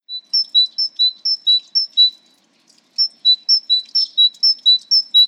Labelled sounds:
Great Tit (Parus major)
- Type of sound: song
- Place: Umeå stad, Västerbottens län, Sweden
- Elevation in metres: 10
- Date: 2022-01-23 11:00